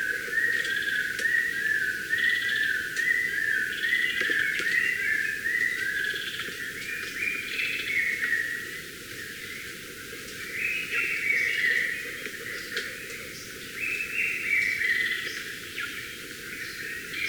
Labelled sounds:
Barred Long-tailed Cuckoo (Cercococcyx montanus)
- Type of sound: song